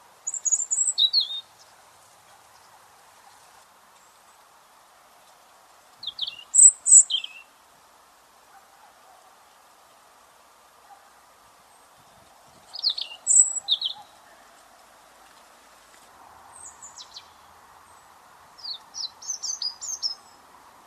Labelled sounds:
European Robin (Erithacus rubecula)
- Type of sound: song